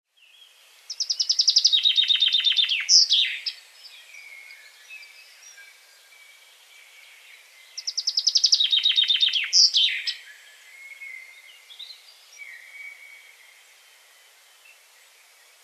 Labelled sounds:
Common Chaffinch (Fringilla coelebs)
- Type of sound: song
- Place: Madonas novads, Vidzeme, Latvia
- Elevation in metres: 100
- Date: 2017-05-11 05:28
- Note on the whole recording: Unknown sound at 01:34 (Jay?) Recorded from webcam Lesser spotted eagle (Mazais erglis) 2 Madonas novads, Vidzeme, Latvia